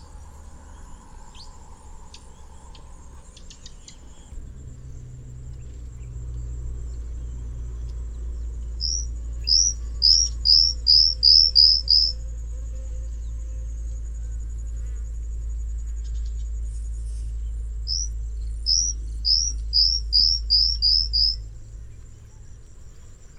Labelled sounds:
Highland Rush Warbler (Bradypterus centralis)
- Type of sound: song